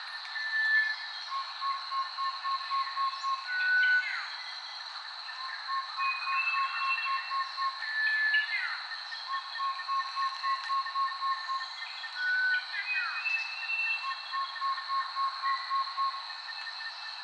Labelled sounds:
White-spotted Flufftail (Sarothrura pulchra)
- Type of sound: song
- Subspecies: centralis
- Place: Mainaro, Kibale National Park, Kamwenge, Western Region, Uganda
- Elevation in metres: 1200
- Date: 2013-03-14 08:15